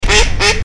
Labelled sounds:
Mallard (Anas platyrhynchos)
- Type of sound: call
- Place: Ludwigsburg, Stuttgart, Baden-Württemberg, Germany
- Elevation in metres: 240
- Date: 2005-10-12 16:00